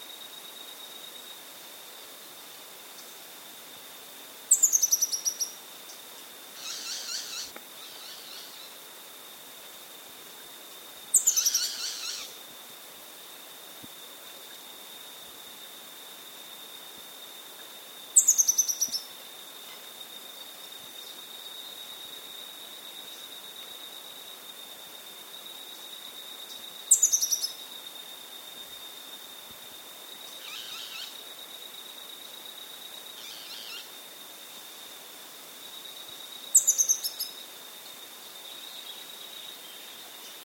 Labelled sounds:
Guira Tanager (Hemithraupis guira)
- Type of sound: song
- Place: Campo Mourao, Paraná., Brazil
- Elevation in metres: 600
- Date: 2013-04-07 07:00